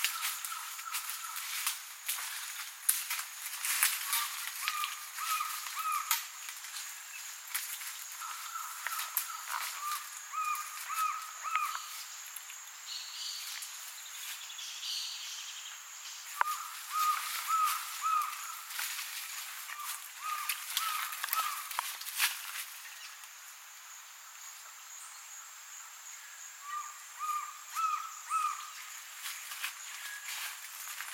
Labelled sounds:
Black-throated Trogon (Trogon rufus)
- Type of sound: call